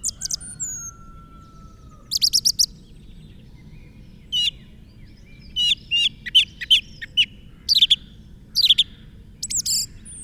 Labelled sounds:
Song Thrush (Turdus philomelos)
- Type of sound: song